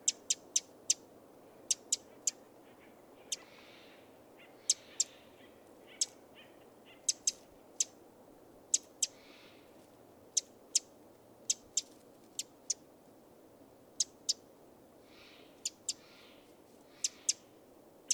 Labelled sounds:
Pacific Wren (Troglodytes pacificus)
- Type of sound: call